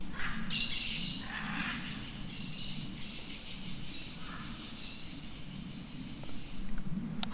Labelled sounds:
Cobalt-winged Parakeet (Brotogeris cyanoptera)
- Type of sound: song
- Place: Chiroisla, Orellana, Ecuador
- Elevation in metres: 220
- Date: 2014-08-06 13:00